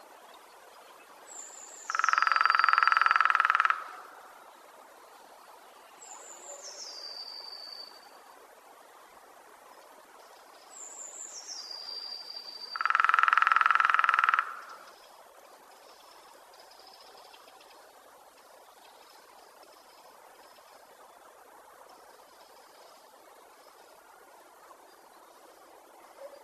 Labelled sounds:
Lesser Spotted Woodpecker (Dryobates minor)
- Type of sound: drumming